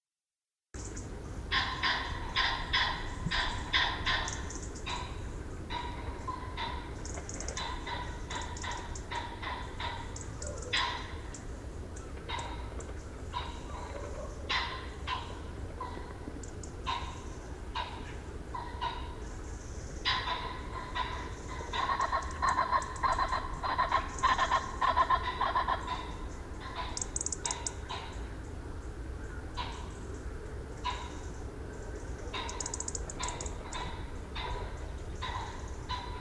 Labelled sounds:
Common Pheasant (Phasianus colchicus)
- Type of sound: call
- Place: NP Hortobagy, Hungary
- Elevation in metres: 110
- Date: 2010-03-20 19:18
- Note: Communal roosting